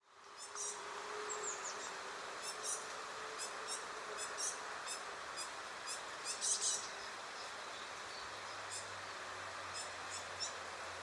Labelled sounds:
Great Tit (Parus major)
- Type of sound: begging call
- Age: juvenile
- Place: Genneper Parken, Eindhoven, Noord-Brabant, Netherlands
- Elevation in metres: 20
- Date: 0220-07-03 11:17
- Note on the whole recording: Wind noise